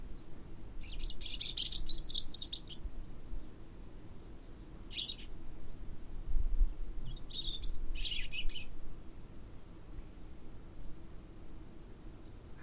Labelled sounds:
European Robin (Erithacus rubecula)
- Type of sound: song
- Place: Inishbofin harbour, Galway, Galway, Ireland
- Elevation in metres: 10
- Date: 2014-07-24 07:00
- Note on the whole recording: Song from a Robin in juvenile plumage. This youngster had scarcely moulted any of its juvenile body plumage. A few (whitish) adult-type lower belly feathers had grown through its juvenile underparts, as had a handful of orange feathers at the sides of the lower breast. The bird was tame and I had watched it infrequently over four days, during which time it only gave high-pitched siiih calls. On the morning when I was departing, I heard Robin song. I was astonished to see the juvenile singing, perched on overhead wires. I was not that close and rushed to make any kind of recording. I was just in time because a little over half-a-minute later, a door opened beside me which panicked two juvenile Backbirds 0:40 that flew and almost collided with the Robin. It flew too, ticking as it went 0:42. In the background, Hooded Crow just after 0:12 and a faint Meadow Pipit flying over at 0:29